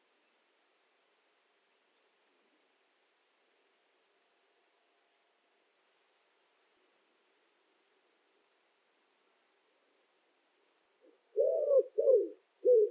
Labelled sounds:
Common Wood Pigeon (Columba palumbus)
- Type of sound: song